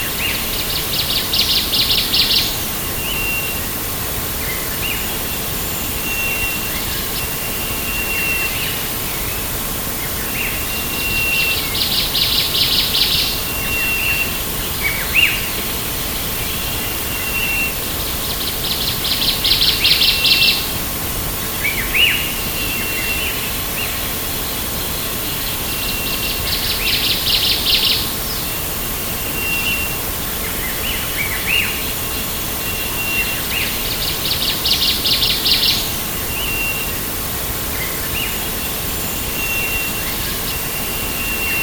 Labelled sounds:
Winifred's Warbler (Scepomycter winifredae)